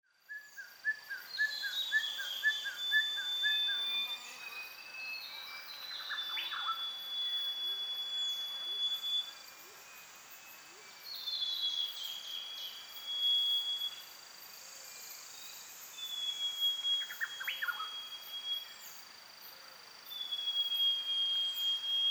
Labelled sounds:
Papuan Scrub Robin (Drymodes beccarii)
- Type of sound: song
- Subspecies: nigriceps
- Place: Usage headwaters, West Sepik Province, Papua New Guinea
- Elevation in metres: 950
- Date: 2009-12-09 10:00